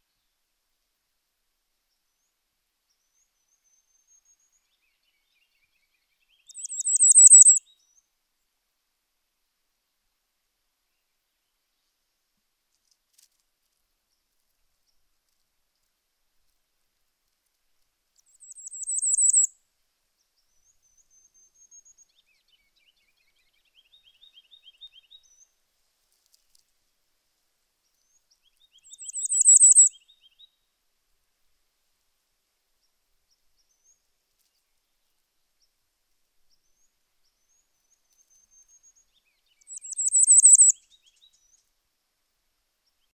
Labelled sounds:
Bay-breasted Warbler (Setophaga castanea)
- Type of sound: song